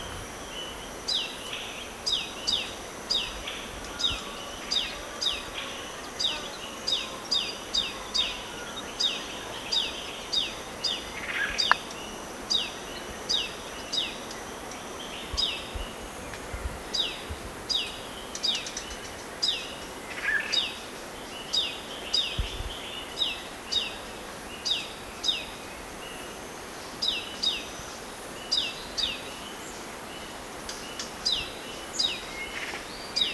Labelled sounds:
Rufous-winged Sunbird (Cinnyris rufipennis)
- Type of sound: call